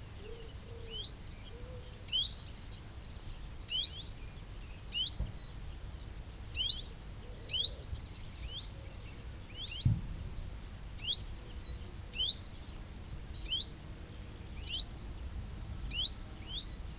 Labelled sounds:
Common Chiffchaff (Phylloscopus collybita)
- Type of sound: call